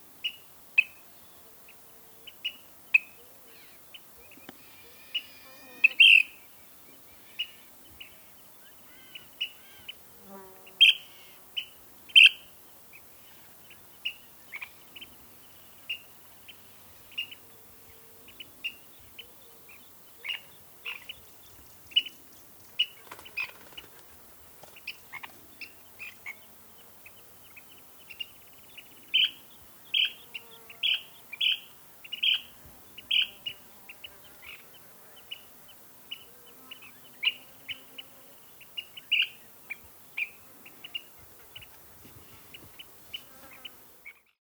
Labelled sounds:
Ash-throated Flycatcher (Myiarchus cinerascens)
- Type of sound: call